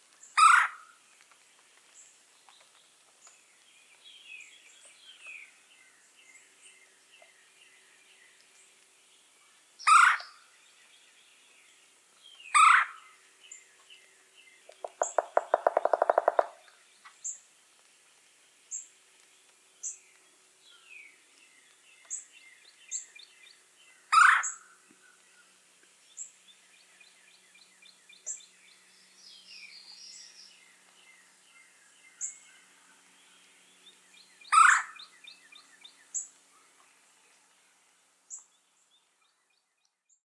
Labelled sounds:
Red-bellied Woodpecker (Melanerpes carolinus)
- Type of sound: call